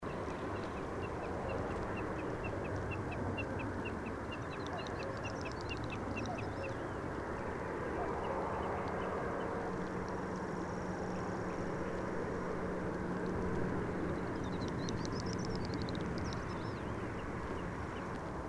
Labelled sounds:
Great Snipe (Gallinago media)
- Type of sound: song
- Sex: male
- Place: kirkestien, tryggevælde ådal, Stevns, Denmark
- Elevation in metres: 0
- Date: 2013-05-11 21:48